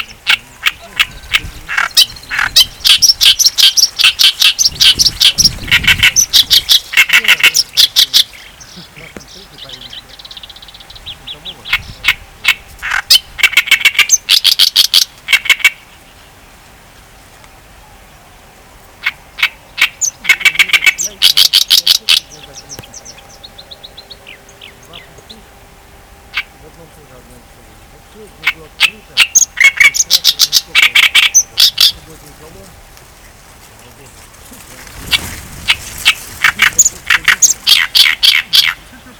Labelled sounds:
Oriental Reed Warbler (Acrocephalus orientalis)
- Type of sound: song